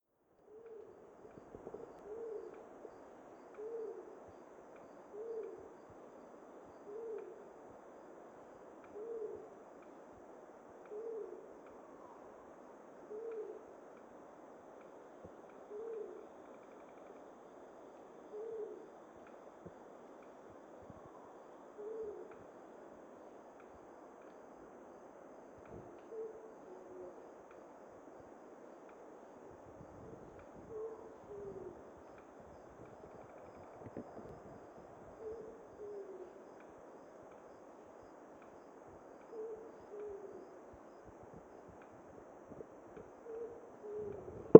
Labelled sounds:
Bornean Ground Cuckoo (Carpococcyx radiceus)
- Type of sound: song
- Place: nr. Lesan Protection Forest, Kabupaten Berau, Kalimantan Timur, Indonesia
- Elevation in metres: 90
- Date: 2019-07-10 14:50